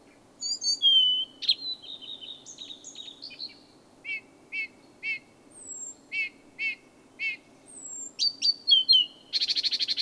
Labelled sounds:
Blyth's Reed Warbler (Acrocephalus dumetorum)